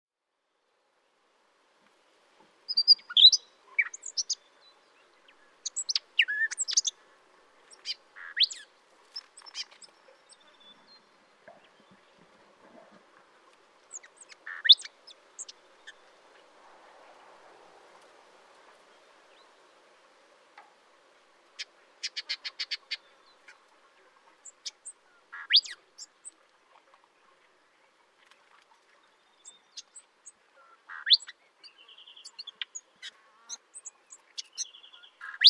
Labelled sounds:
Inland Thornbill (Acanthiza apicalis)
- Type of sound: call
- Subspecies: whitlocki
- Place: The Loop, Kalbarri National Park, Kalbarri, Australia
- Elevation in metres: 200
- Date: 2012-05-11 12:06
- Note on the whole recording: Recording equipment: Telinga Pro 7 Dat Mic, Sound Devices 702